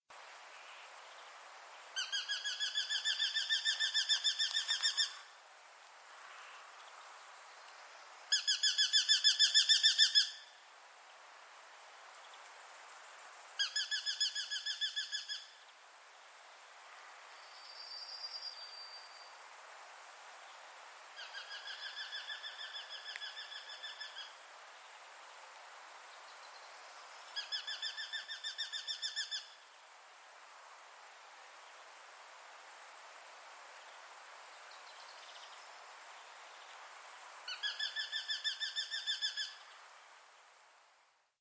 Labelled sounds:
Eurasian Hobby (Falco subbuteo)
- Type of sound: alarm call, flight call
- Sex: male
- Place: Radzanów, Mława County, Mazowieckie, Poland
- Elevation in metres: 120
- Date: 2012-07-22 12:30